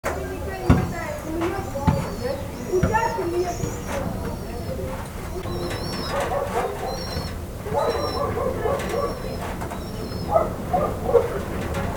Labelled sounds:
Rock Dove (Columba livia)
- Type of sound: begging call
- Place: Sibirtsevo, Chernigovskiy rayon, Primorskiy kray, Russian Federation
- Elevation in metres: 70
- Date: 2015-04-23 08:00